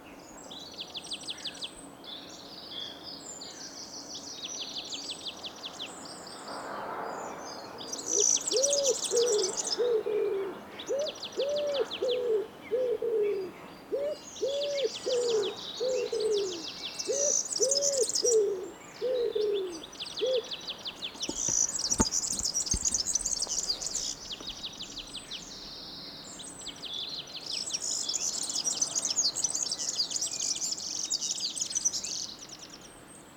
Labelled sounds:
European Serin (Serinus serinus)
- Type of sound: song